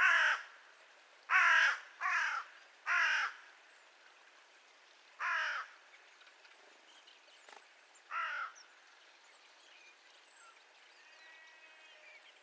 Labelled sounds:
Carrion Crow (Corvus corone)